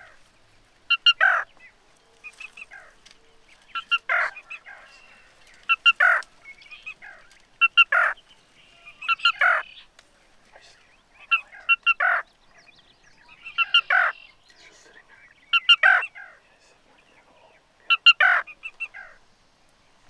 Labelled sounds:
Black Rail (Laterallus jamaicensis)
- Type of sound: song